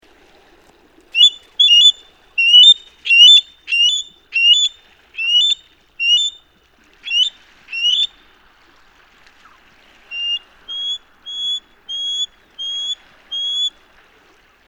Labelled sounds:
Magellanic Oystercatcher (Haematopus leucopodus)
- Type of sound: call
- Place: Estancia San Gregorio, XII Region, Chile
- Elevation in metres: 0
- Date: 2011-10-26 16:45
- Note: natural vocalization; calls from one of a pair of birds